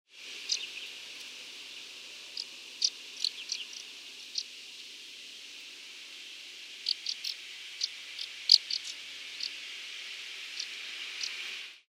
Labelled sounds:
Dusky Crag Martin (Ptyonoprogne concolor)
- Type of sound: call
- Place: Idukki--Munnar--Lockhart Gap Devikulam, Idukki County, Kerala, India
- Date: 2017-04-14 11:15